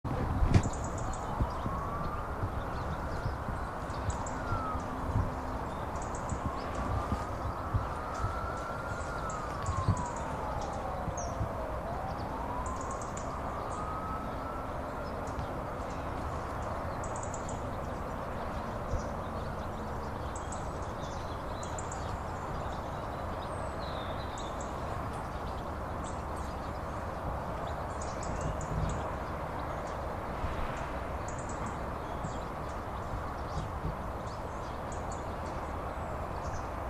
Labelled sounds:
European Robin (Erithacus rubecula)
- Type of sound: call
- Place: parque del alamillo, sevilla, andalucía, Spain
- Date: 2014-10-25